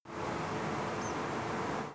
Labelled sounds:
Tree Pipit (Anthus trivialis)
- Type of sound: flight call
- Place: Monument A Georges Brugmann (near Jette), Bruxelles, Belgium
- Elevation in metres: 40
- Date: 2019-08-28 01:17
- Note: NFC / nocmig recording Could this be Ortolan bunting (Emberiza hortulana)? The frequency seems to be too high for that species